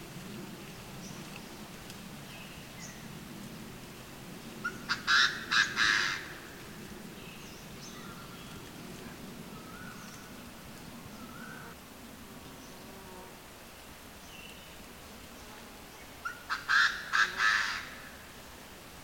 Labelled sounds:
Chinese Francolin (Francolinus pintadeanus)
- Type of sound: song
- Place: Sabsadao Station, Thablan National Park, Thailand
- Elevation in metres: 280
- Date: 2014-03-11 09:45
- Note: Two birds in grasses in open forest with tall trees east of ranger station